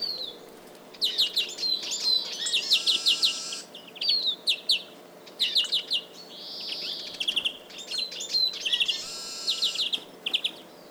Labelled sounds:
European Greenfinch (Chloris chloris)
- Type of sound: call